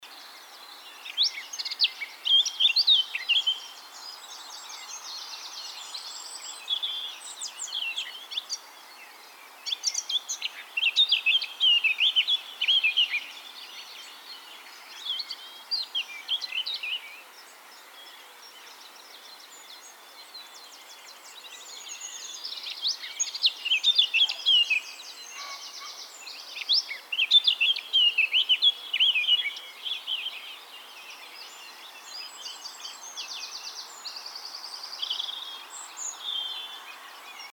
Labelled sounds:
Eurasian Blackcap (Sylvia atricapilla)
- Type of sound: song
- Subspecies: atricapilla
- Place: Hartley Woods, Sevenoaks District, Kent, England, United Kingdom
- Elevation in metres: 90
- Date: 2018-05-08 07:31